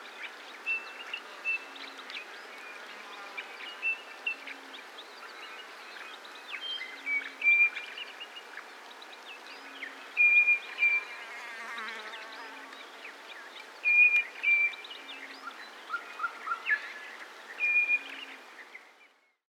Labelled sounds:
Green Rosella (Platycercus caledonicus)
- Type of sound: song